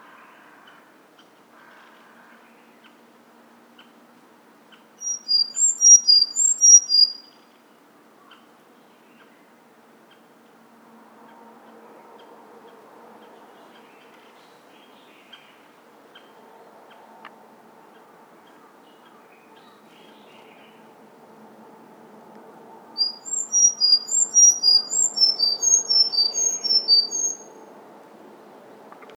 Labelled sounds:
Sakhalin Leaf Warbler (Phylloscopus borealoides)
- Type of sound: song
- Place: Lake Furen (site 3) Hokkaido, Japan
- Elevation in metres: 20
- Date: 2013-06-23 06:14
- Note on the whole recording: Mided Deciduous-Pine woodland, mid storey